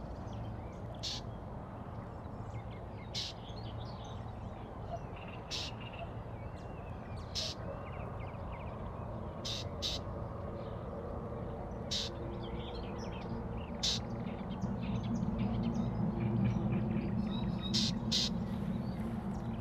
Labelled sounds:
Marsh Warbler (Acrocephalus palustris)
- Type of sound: call, song
- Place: Mykolaiv, Mykolaivs'kyi district, Lviv Oblast, Ukraine
- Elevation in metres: 280
- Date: 2023-05-22 20:30